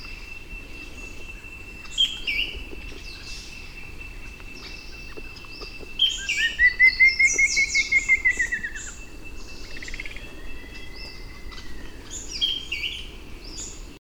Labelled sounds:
Ferruginous Antbird (Drymophila ferruginea)
- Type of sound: song